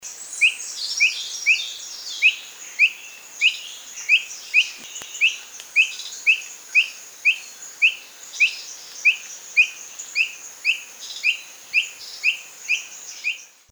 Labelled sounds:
Rufous-backed Antvireo (Dysithamnus xanthopterus)
- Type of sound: Call
- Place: Ubatuba. SP-125 road, top of serra, Brazil
- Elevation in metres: 980
- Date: 2011-01-07 07:30
- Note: Montane forest. After playback. This is 'Call D' on our DVD-ROM Birds of Brazil